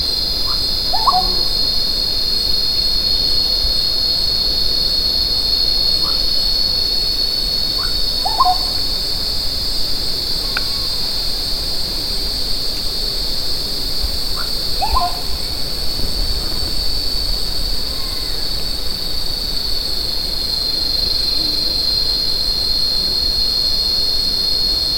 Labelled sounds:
Black-headed Oriole (Oriolus larvatus)
- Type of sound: song
- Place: Chembe Bird Sanctuary, near Kalulushi, Copperbelt, Zambia
- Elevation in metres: 1200
- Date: 2013-11-01 13:00
- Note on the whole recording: same bird as previous XC nr